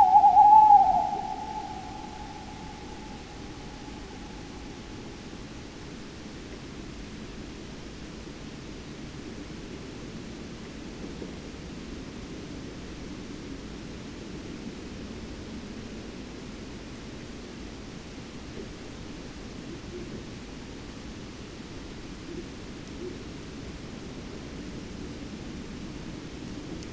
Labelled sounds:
Tawny Owl (Strix aluco)
- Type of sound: song